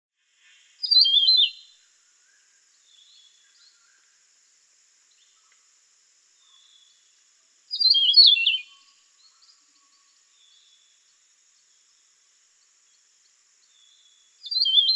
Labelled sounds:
Puff-backed Bulbul (Euptilotus eutilotus)
- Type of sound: song
- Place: Kawag Danum, Sabah, Borneo, Malaysia
- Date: 2017-02-18 11:00